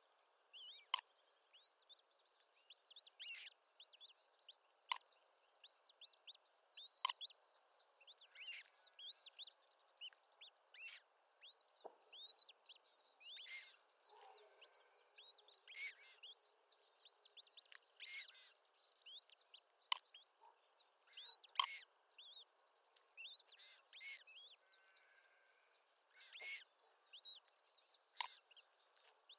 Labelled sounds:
American Coot (Fulica americana)